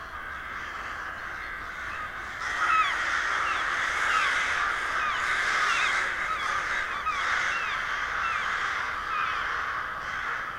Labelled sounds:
Rook (Corvus frugilegus)
- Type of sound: alarm call, call
- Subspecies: frugilegus
- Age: adult
- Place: Pátka, Székesfehérvár District, Fejér, Hungary
- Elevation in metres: 120
- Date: 2016-02-12 08:16
- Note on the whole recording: No modification. Calls of a Rook colony, startled by my presence, in a deciduous woodland